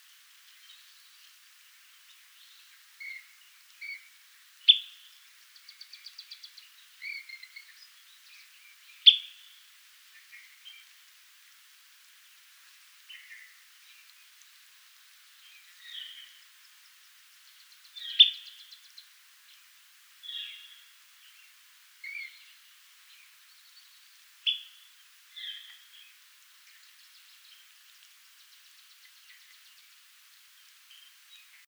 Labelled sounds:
Alder Flycatcher (Empidonax alnorum)
- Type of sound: call